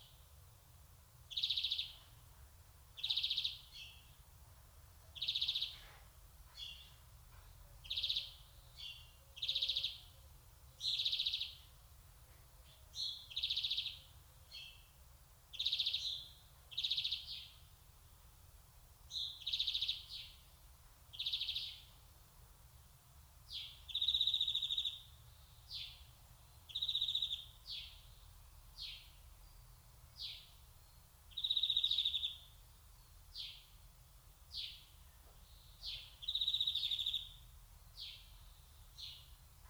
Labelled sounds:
European Greenfinch (Chloris chloris)
- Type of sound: song